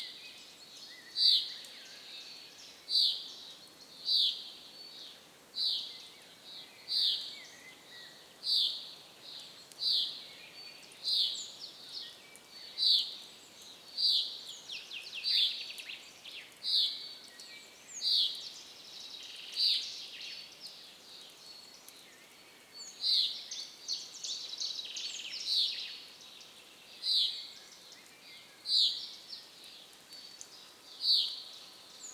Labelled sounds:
Common Chaffinch (Fringilla coelebs)
- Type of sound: call